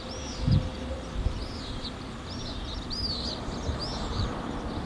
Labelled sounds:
Pallid Swift (Apus pallidus)
- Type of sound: flight call
- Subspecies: brehmorum
- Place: Quartel de Abrantes, São Vicente (near Abrantes), Abrantes, Santarém District, Portugal
- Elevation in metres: 120
- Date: 2013-06-12 13:30
- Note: Birds near the breeding site